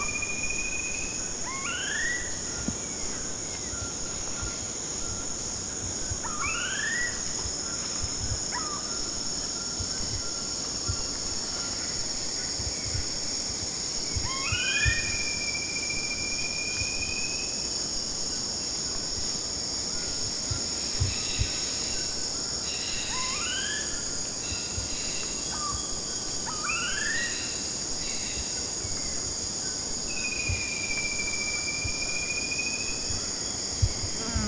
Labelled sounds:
Black-faced Cotinga (Conioptilon mcilhennyi)
- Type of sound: call
- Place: Cocha Cashu Biological Station, Manu National Park, Peru
- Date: 2001-09-30
- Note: series five songs interspersed with call notes. Habitat: Evergreen lowland forest, Flood plain forest. Ref: CC9B446